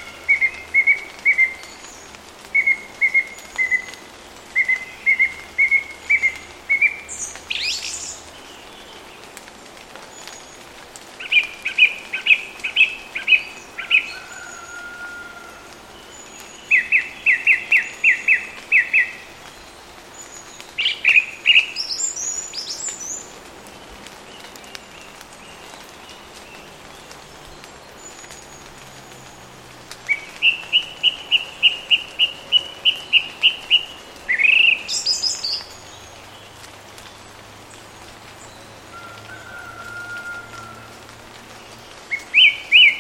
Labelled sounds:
Song Thrush (Turdus philomelos)
- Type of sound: song